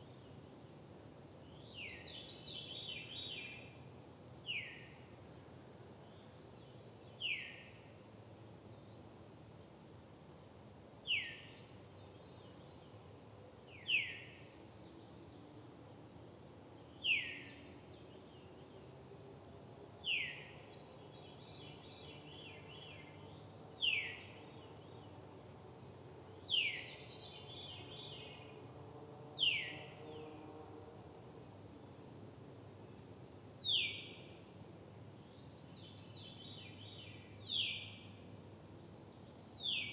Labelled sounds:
Veery (Catharus fuscescens)